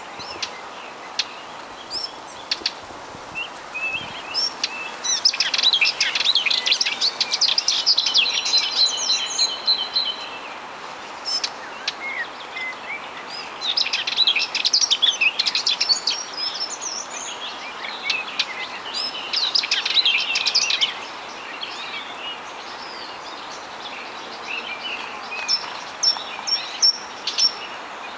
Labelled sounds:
Western Subalpine Warbler (Curruca iberiae)
- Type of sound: song
- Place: Ferrières-les-Verreries, Hérault, Occitanie, France
- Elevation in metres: 260
- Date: 2023-04-24 09:30